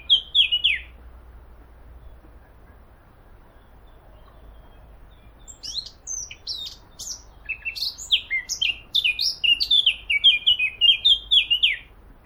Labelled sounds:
Eurasian Blackcap (Sylvia atricapilla)
- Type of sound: song